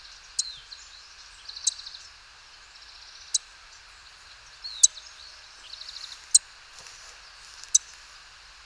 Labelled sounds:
Striped Sparrow (Oriturus superciliosus)
- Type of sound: alarm call
- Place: MX Distrito federal la Loma baja, Mexico
- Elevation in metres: 2400
- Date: 2019-03-17 08:30
- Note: wildtronics mono amplified TAscam Dr05 audacity normalized a -2db, aufilter a 1.5 db